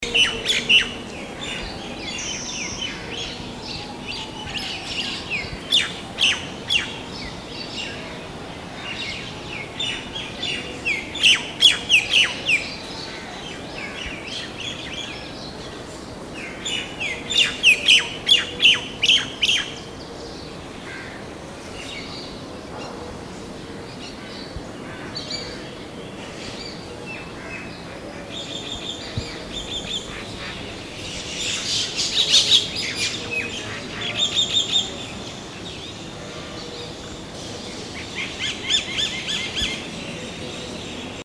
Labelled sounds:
Common Myna (Acridotheres tristis)
- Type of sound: call, song
- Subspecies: tristis
- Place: The Estate, Sultanpur, Delhi, India
- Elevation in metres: 200
- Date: 2011-03-13